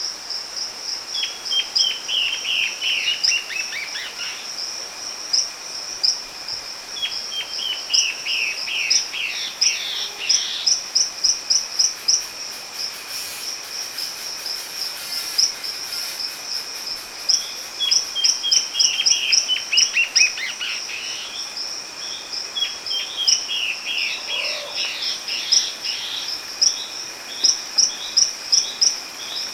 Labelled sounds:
Peruvian Warbling Antbird (Hypocnemis peruviana)
- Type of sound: song
- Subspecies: peruviana
- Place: Manu Wildlife Centre, Madre de Dios, Peru
- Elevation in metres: 300
- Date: 2009-08-20 9:14